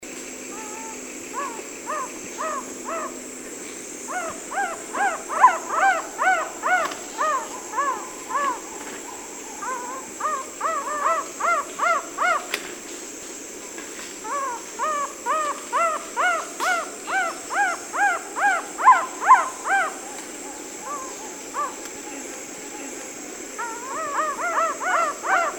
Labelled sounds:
Black-tailed Trogon (Trogon melanurus)
- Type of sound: song
- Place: Manaus. BR174 km 45, Brazil
- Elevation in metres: 80
- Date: 1999-09-11 10:20
- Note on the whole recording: campinarana - at least three birds singing